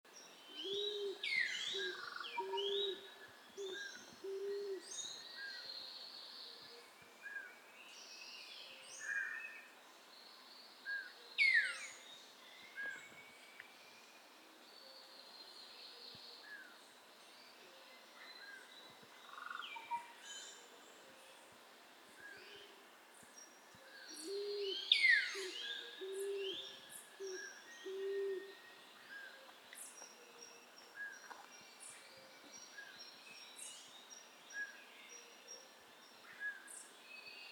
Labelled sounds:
Scaled Pigeon (Patagioenas speciosa)
- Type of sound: song
- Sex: male
- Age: adult
- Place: below Sadiri Lodge, Bolivia
- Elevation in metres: 500
- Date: 2023-11-05 07:22
- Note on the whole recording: not seen; interval shortened at 0:53, 1:47; probably more than one bird